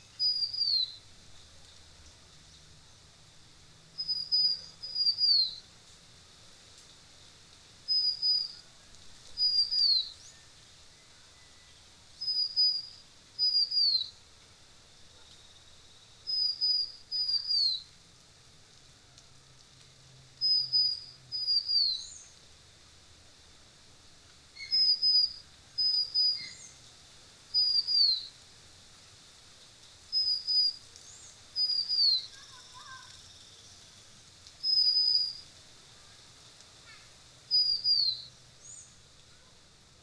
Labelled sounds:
Scrub Euphonia (Euphonia affinis)
- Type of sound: song